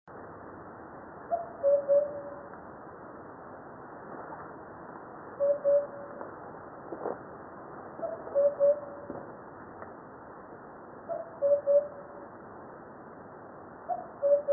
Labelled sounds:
Sunda Cuckoo (Cuculus lepidus)
- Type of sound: song
- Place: Pronojiwo, Kabupaten Lumajang, Jawa Timur, Indonesia
- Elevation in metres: 900
- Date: 2016-12-23 14:00
- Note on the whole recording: filtered above 2000 Hz to remove noisy Cicada sound